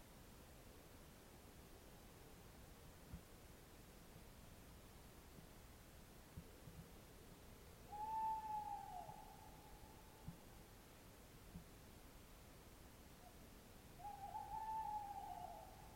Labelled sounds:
Tawny Owl (Strix aluco)
- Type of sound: song